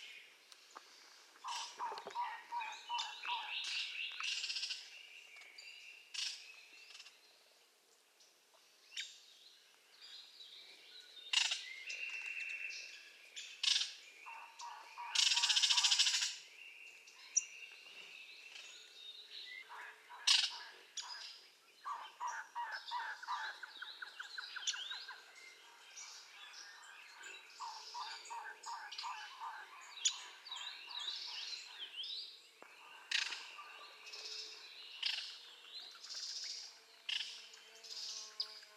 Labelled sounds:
Streak-backed Oriole (Icterus pustulatus)
- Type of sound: call